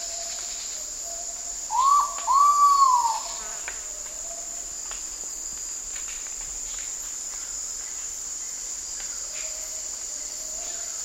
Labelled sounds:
Ivory-breasted Pitta (Pitta maxima)
- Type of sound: song
- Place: Weda, Central Halmahera, North Maluku, Indonesia
- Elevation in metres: 80
- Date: 2014-09-23 10:00